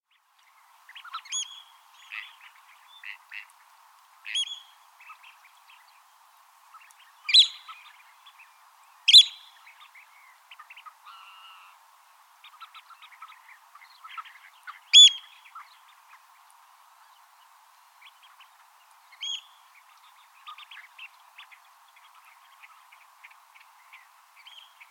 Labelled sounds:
Eurasian Oystercatcher (Haematopus ostralegus)
- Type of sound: flight call
- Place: Buytenpark dgp, Zoetermeer, ZH, Netherlands
- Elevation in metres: -5
- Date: 2014-03-13 11:00